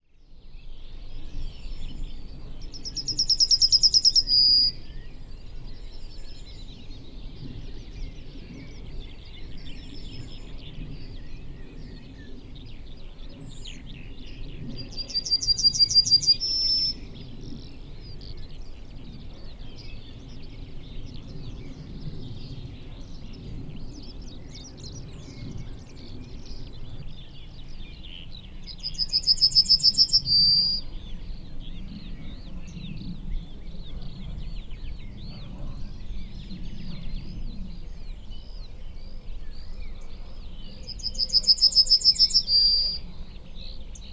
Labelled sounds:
Yellowhammer (Emberiza citrinella)
- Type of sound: song
- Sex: male
- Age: adult
- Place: Tykocin, Podlaskie Voivodeship, Poland
- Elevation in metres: 110
- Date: 2024-04-05 06:30
- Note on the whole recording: habitat: meadow in a river valley; behaviour: male singing from a tree